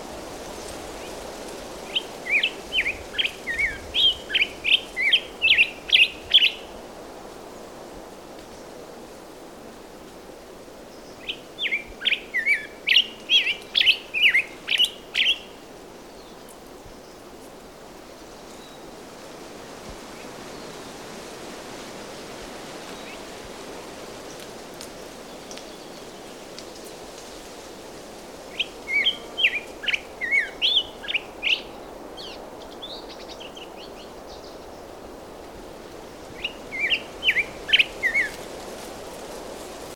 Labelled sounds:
Black-headed Grosbeak (Pheucticus melanocephalus)
- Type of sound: song